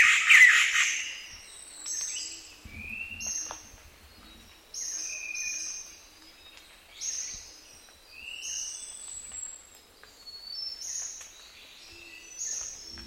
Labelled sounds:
Malia (Malia grata)
- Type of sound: call